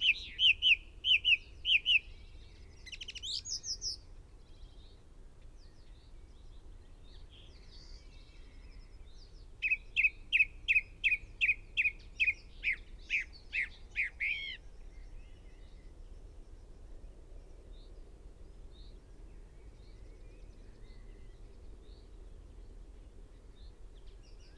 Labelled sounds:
Song Thrush (Turdus philomelos)
- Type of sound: song